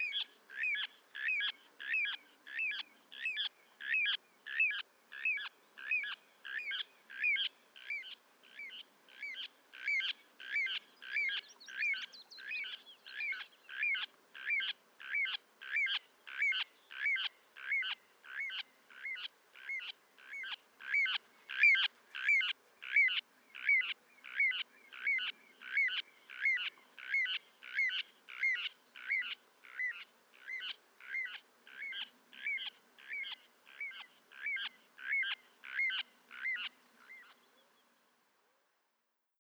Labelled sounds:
Little Ringed Plover (Charadrius dubius)
- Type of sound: song